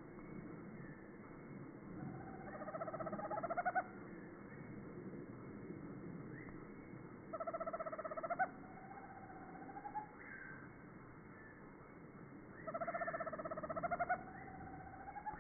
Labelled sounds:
Tropical Screech Owl (Megascops choliba)
- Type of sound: song